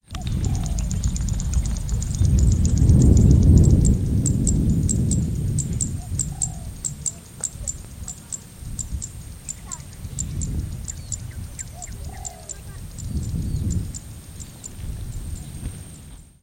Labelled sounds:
Zitting Cisticola (Cisticola juncidis)
- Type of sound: call, flight call
- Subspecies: fuscicapilla
- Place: Pulau Dua NR, Kasemen (near Serang City), Kota Serang, Banten, Indonesia
- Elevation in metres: 10
- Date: 2015-02-21 09:30
- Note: Fishponds near Pulau Dua NR